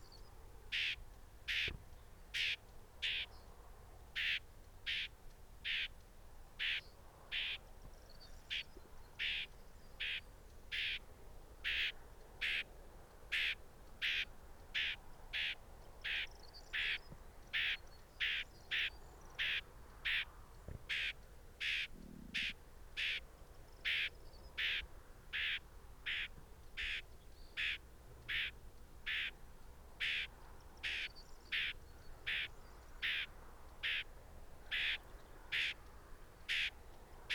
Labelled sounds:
Common Whitethroat (Curruca communis)
- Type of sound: call